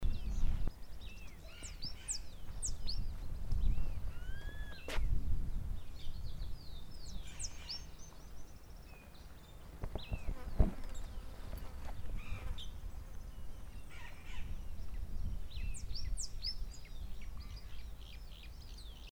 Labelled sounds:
Blue-and-yellow Tanager (Rauenia bonariensis)
- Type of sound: song
- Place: Reserva Pedro Luro, Toay, La Pampa, Argentina
- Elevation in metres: 70
- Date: 2011-11-13